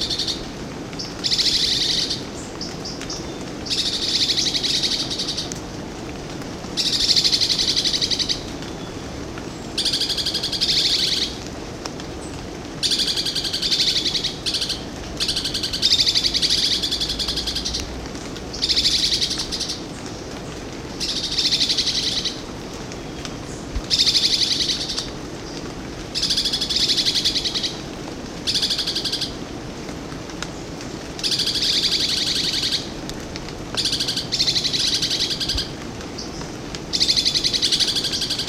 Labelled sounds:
Zeledon's Antbird (Percnostola zeledoni)
- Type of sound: alarm call